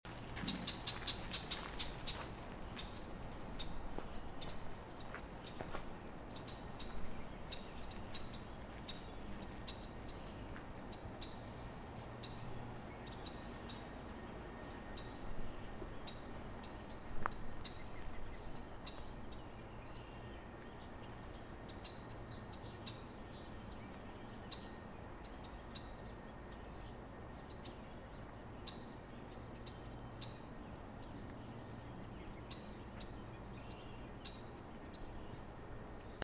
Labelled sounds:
Brewer's Blackbird (Euphagus cyanocephalus)
- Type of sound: call
- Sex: male
- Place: Thacker Regional Park (near Hope), Fraser Valley, British Columbia, Canada
- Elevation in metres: 60
- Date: 2020-05-02 18:00
- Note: A poppy chirp at random intervals, seems to be calling to other more distant birds